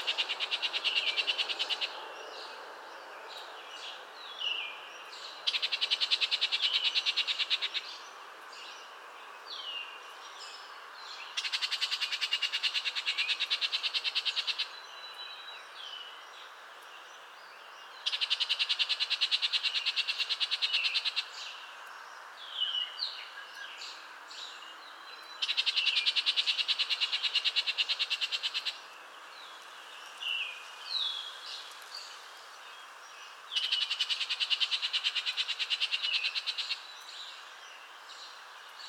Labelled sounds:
Black-backed Oriole (Icterus abeillei)
- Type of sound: call